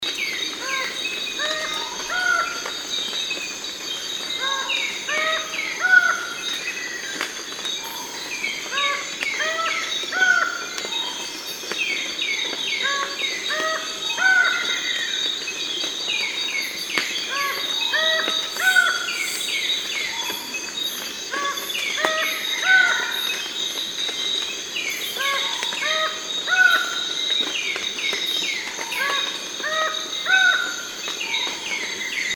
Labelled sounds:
Lined Forest Falcon (Micrastur gilvicollis)
- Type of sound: song
- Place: Rio Javarí, AM. Reserva Natural Palmarí, Brazil
- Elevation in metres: 80
- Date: 2003-09-21 05:30